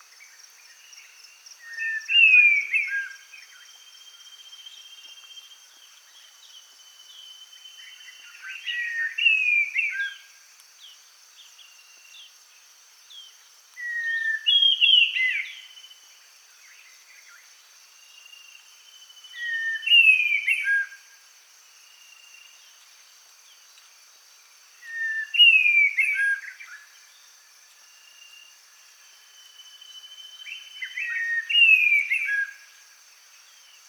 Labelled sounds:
Miombo Rock Thrush (Monticola angolensis)
- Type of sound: song